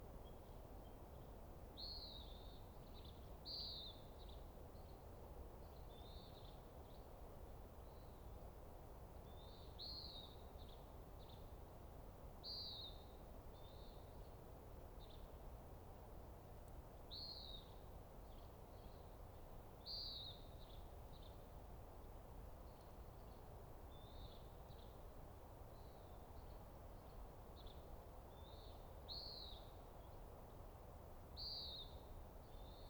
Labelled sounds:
Western Wood Pewee (Contopus sordidulus)
- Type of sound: call